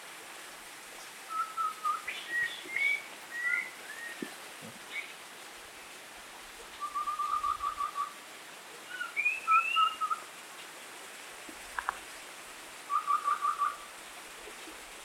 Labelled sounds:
Streak-breasted Scimitar Babbler (Pomatorhinus ruficollis)
- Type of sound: song
- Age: adult
- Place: Mishmi Hills (Between Cofee House-Tiwari Gaon), Arunachal Pradesh, India
- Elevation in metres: 1800
- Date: 2019-11-11 12:10